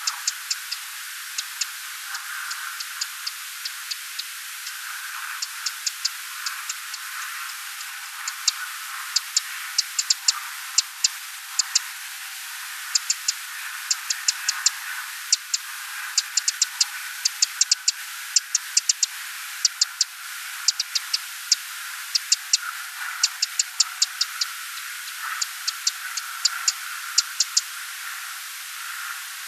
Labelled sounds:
Eurasian Wren (Troglodytes troglodytes)
- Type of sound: call